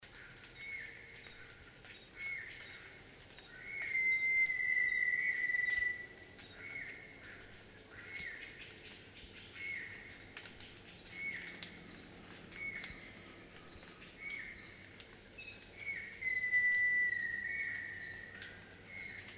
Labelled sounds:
Little Tinamou (Crypturellus soui)
- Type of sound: call
- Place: União Biological Reserve, Casimiro de Abreu / Rio das Ostras, Rio de Janeiro, Brazil
- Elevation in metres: 50
- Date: 2014-07-04 06:25